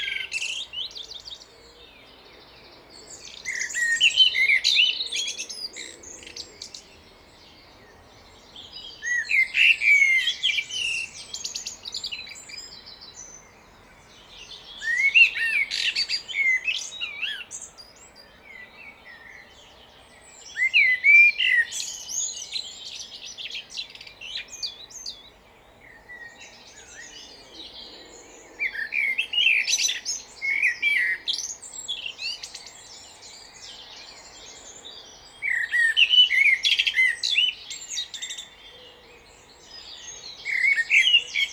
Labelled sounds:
Common Blackbird (Turdus merula)